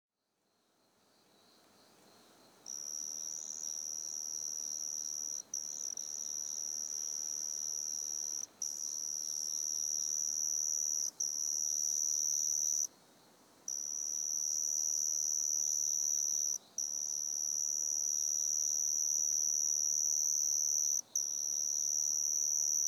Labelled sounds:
Polionemobius taprobanense
- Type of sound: calling song
- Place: Tianlin Community, Shanghai, China
- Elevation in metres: 10
- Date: 2023-10-21 00:54